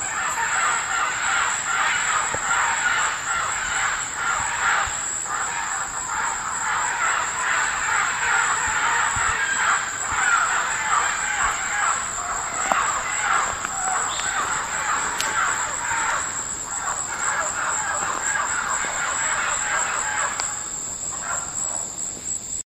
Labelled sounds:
Red-throated Caracara (Ibycter americanus)
- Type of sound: call